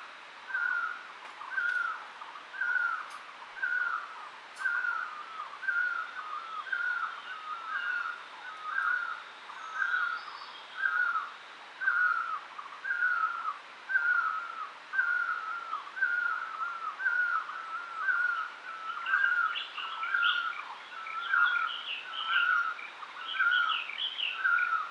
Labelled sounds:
Great Barbet (Psilopogon virens)
- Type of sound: song